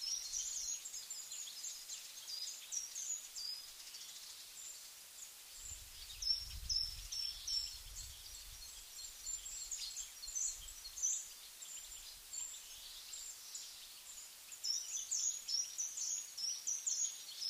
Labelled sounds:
Short-toed Treecreeper (Certhia brachydactyla)